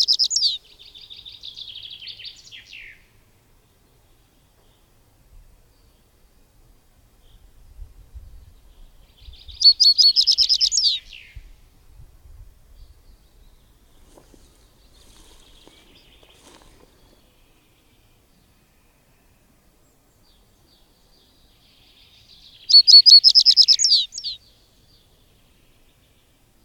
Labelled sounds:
Common Reed Bunting (Emberiza schoeniclus)
- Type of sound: song